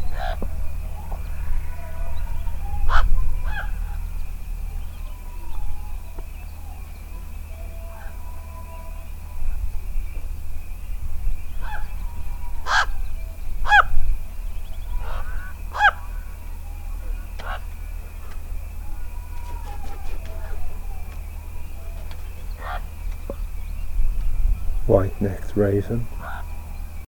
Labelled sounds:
White-necked Raven (Corvus albicollis)
- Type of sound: call